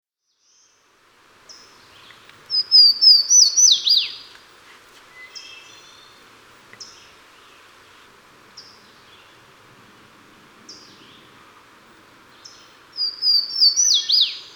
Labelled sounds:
Swainson's Warbler (Limnothlypis swainsonii)
- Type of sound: song
- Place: Fayette Co., West Virginia, United States
- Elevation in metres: 899
- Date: 2010-05-06 8:45